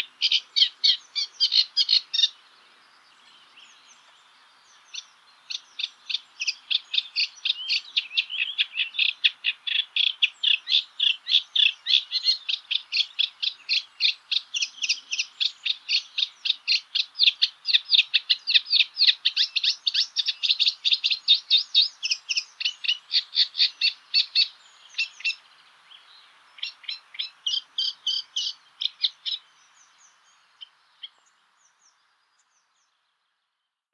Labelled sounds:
Eurasian Reed Warbler (Acrocephalus scirpaceus)
- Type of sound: song